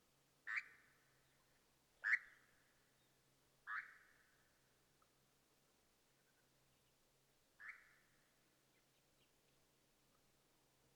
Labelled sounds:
European Nightjar (Caprimulgus europaeus)